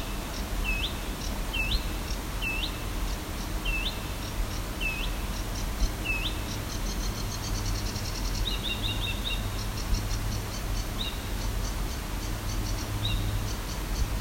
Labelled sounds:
Sedge Warbler (Acrocephalus schoenobaenus)
- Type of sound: song